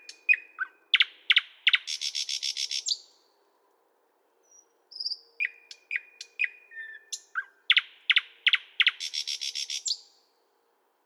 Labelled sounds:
Common Nightingale (Luscinia megarhynchos)
- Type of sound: song